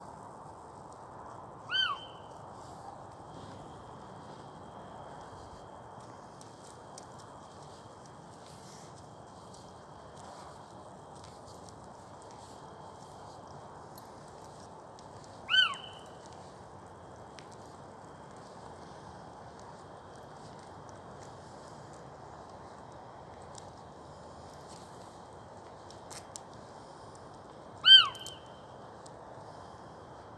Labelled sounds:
Little Owl (Athene noctua)
- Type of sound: call
- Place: Ezor Akko (near Ein HaMifratz), Akko, North District, Israel
- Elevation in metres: 10
- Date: 2021-05-29 23:30